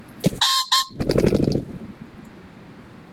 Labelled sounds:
Common Pheasant (Phasianus colchicus)
- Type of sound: song, wing beats
- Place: Dahme-Spreewald (near Königs Wusterhausen), Brandenburg, Germany
- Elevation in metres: 40
- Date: 2019-04-23 16:08